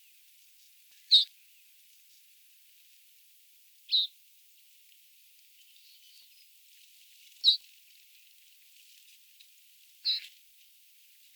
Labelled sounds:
Common Reed Bunting (Emberiza schoeniclus)
- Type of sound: call
- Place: Castiglione della Pescaia, Provincia di Grosseto, Toscana, Italy
- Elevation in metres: 0
- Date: 2017-12-04 16:00